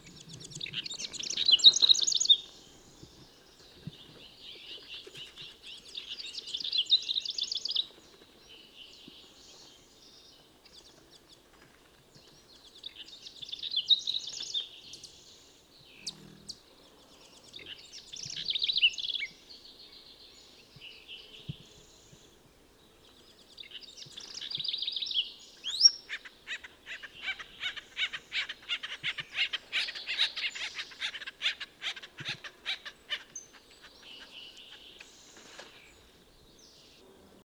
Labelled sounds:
Acorn Woodpecker (Melanerpes formicivorus)